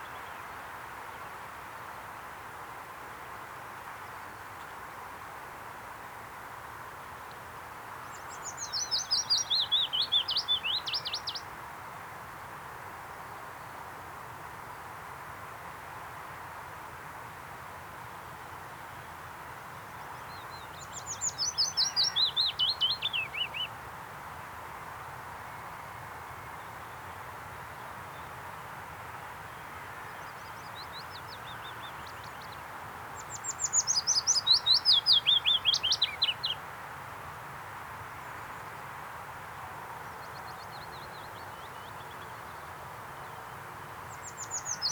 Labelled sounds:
Willow Warbler (Phylloscopus trochilus)
- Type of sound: song